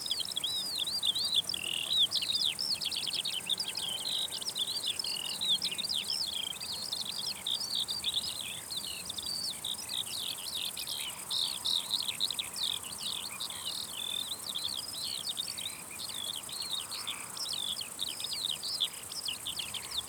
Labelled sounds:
Eurasian Skylark (Alauda arvensis)
- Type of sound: song